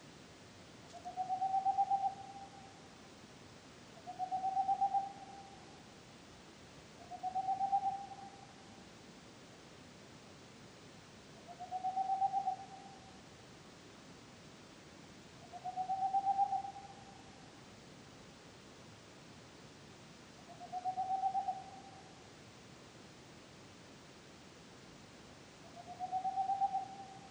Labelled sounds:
Boreal Owl (Aegolius funereus)
- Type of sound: song